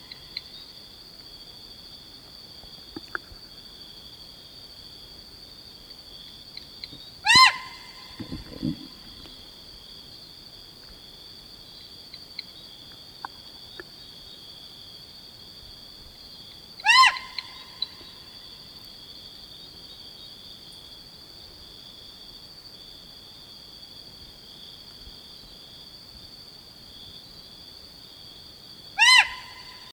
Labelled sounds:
Stygian Owl (Asio stygius)
- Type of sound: call